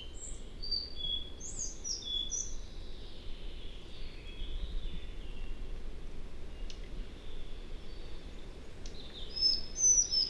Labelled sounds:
Collared Flycatcher (Ficedula albicollis)